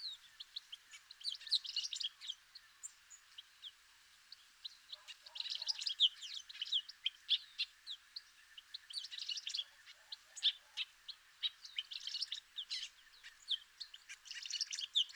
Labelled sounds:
Elegant Euphonia (Chlorophonia elegantissima)
- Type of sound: song